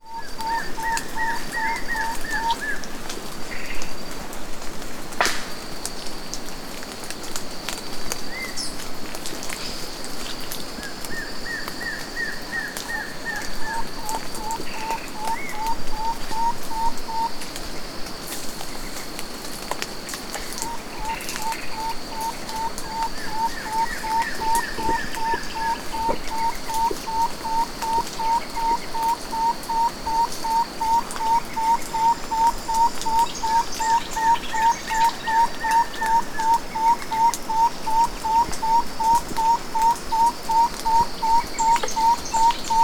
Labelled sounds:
Spotted Bamboowren (Psilorhamphus guttatus)
- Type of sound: song
- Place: PP Cruce Caballero, Misiones, Argentina
- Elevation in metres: 600
- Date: 2017-05-27 08:00
- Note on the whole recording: Desde una mata densa de tacuaras de Merostachys sp., a baja altura. Borde de selva